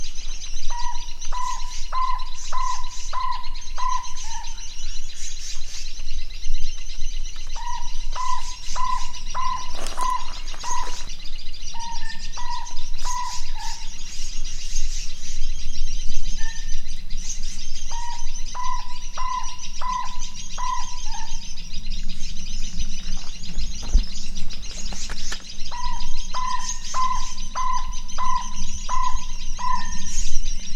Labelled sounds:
Jungle Owlet (Glaucidium radiatum)
- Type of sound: song
- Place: Thane, Maharashtra, India
- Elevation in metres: 140
- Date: 2019-01-11 18:00